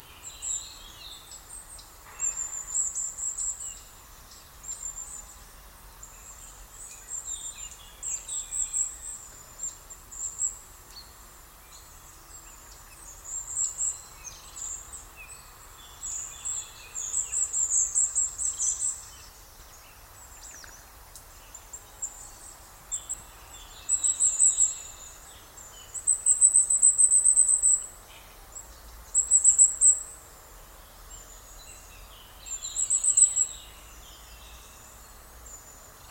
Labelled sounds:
Common Firecrest (Regulus ignicapilla)
- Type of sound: call
- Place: Estuário do Âncora, Caminha, Viana do Castelo, Portugal
- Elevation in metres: 0
- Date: 2022-08-09 07:57